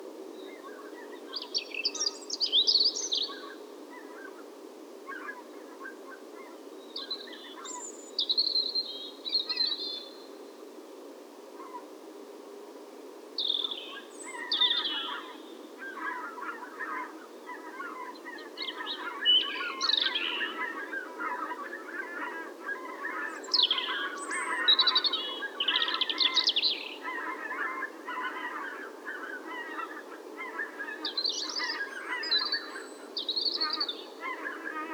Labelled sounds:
Greater White-fronted Goose (Anser albifrons)
- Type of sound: flight call, nocturnal flight call
- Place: Bielefeld, North Rhine-Westphalia, Germany
- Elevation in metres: 110
- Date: 2021-03-18 05:45
- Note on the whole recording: From NogMig session. Migrating flock